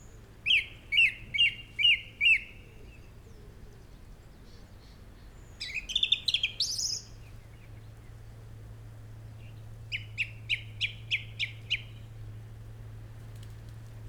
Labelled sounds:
Song Thrush (Turdus philomelos)
- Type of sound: song